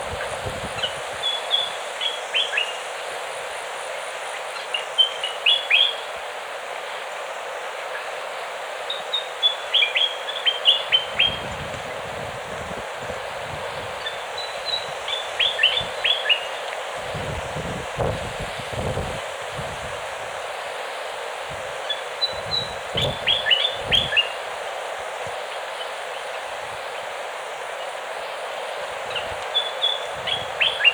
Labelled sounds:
Willie Wagtail (Rhipidura leucophrys)
- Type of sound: song
- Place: Lake Tolire Besar, Ternate, Indonesia
- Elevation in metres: 30
- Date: 1997-07-27